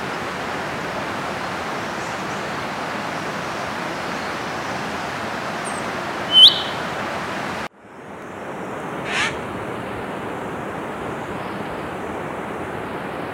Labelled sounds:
Black-collared Jay (Cyanolyca armillata)
- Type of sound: call